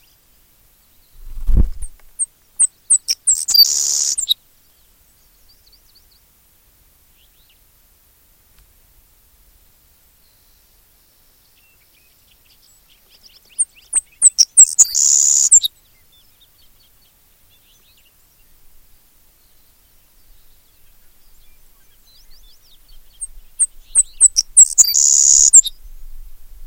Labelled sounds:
Savannah Sparrow (Passerculus sandwichensis)
- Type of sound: song
- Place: Foam Lake No. 276 (near Margo), Division No. 10, Saskatchewan, Canada
- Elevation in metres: 550
- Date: 2014-06-16 08:00
- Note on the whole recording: Very Close! Uploaded by Patrick Turgeon Modifications: None